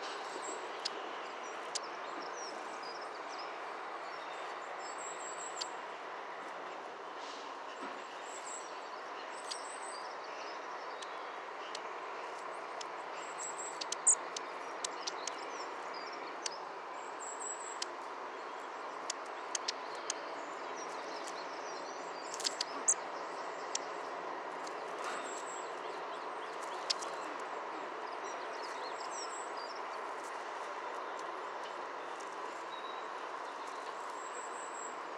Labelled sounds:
Long-tailed Tit (Aegithalos caudatus)
- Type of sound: call